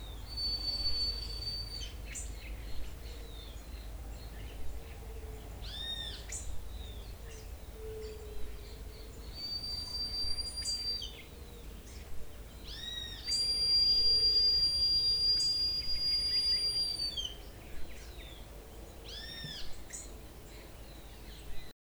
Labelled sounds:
Great Black Hawk (Buteogallus urubitinga)
- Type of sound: call